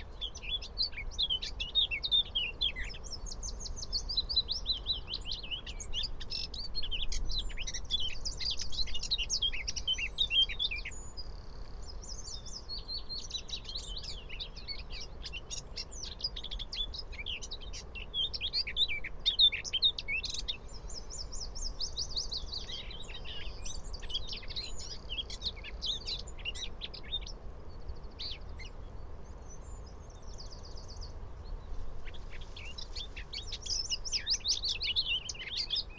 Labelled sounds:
Willow Warbler (Phylloscopus trochilus)
- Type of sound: song